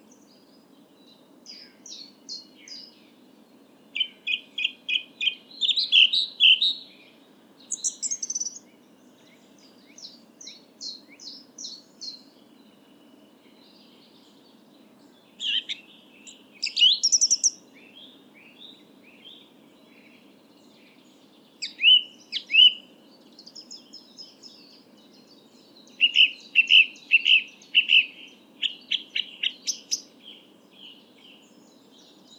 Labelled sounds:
Song Thrush (Turdus philomelos)
- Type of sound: song